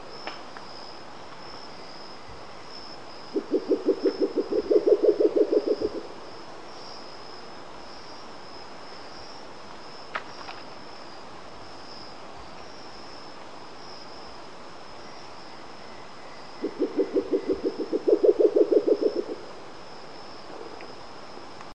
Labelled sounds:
Spectacled Owl (Pulsatrix perspicillata)
- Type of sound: song